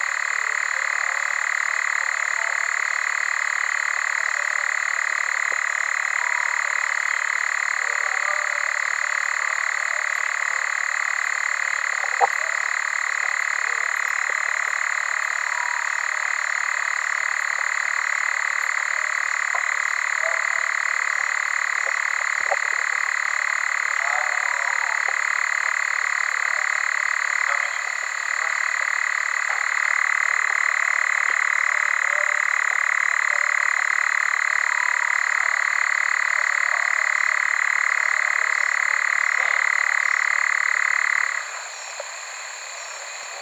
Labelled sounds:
Long-tailed Nightjar (Caprimulgus climacurus)
- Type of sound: song